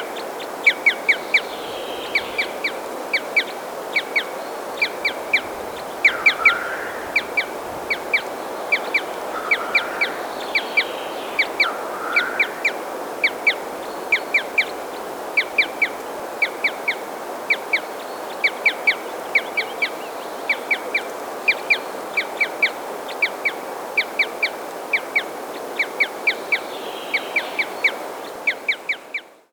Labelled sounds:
Red Crossbill (Loxia curvirostra)